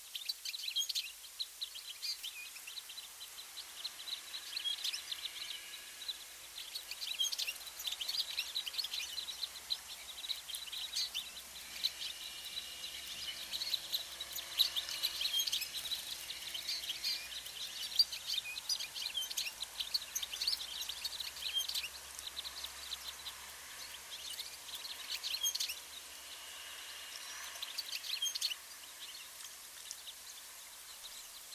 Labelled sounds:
European Goldfinch (Carduelis carduelis)